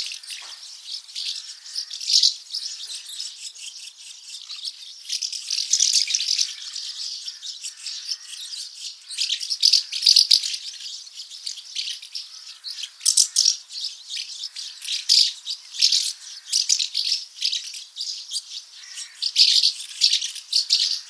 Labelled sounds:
Common House Martin (Delichon urbicum)